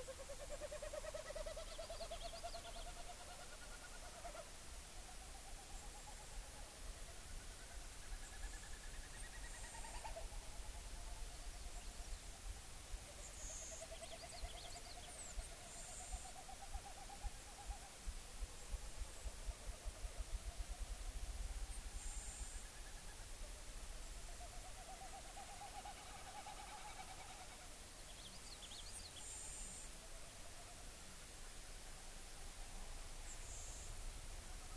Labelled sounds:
Wilson's Snipe (Gallinago delicata)